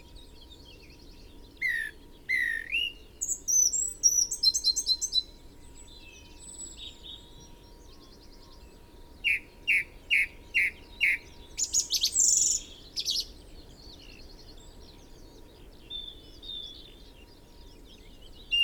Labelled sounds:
Song Thrush (Turdus philomelos)
- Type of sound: song